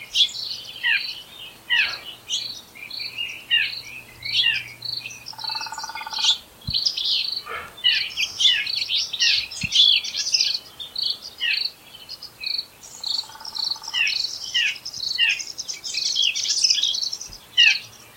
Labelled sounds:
White-breasted Nuthatch (Sitta carolinensis)
- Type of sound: call
- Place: Putah Creek Riparian Area, Davis, Yolo Cty, California, United States
- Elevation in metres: 20
- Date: 2019-06-01 09:00